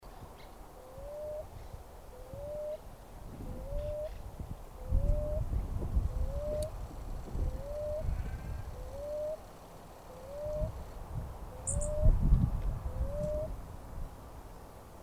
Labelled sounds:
Common Ground Dove (Columbina passerina)
- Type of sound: song
- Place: El Rosario, Baja California, Mexico
- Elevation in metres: 50
- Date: 2006-05-07